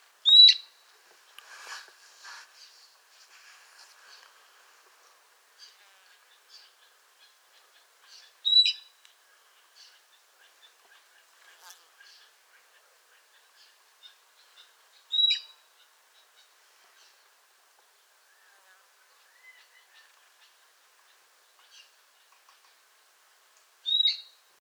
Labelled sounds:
Northern Beardless Tyrannulet (Camptostoma imberbe)
- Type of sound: call